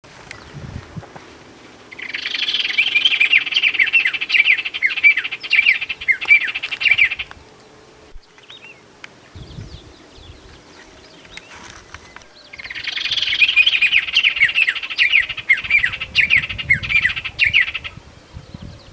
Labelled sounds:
White-rumped Tanager (Cypsnagra hirundinacea)
- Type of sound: song
- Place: Cocalzinho de Goiás, Goiás, Parque Estadual dos Pirineus, Brazil
- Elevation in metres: 1200
- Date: 2018-03-30 6:52